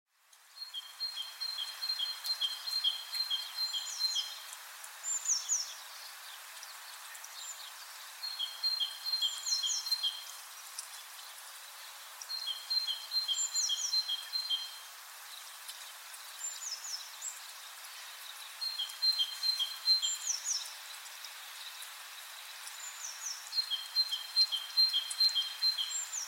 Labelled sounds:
Great Tit (Parus major)
- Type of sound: song
- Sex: male
- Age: adult
- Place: Brederolaan, Eindhoven, Noord-Brabant, Netherlands
- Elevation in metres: 20
- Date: 2023-01-18 10:10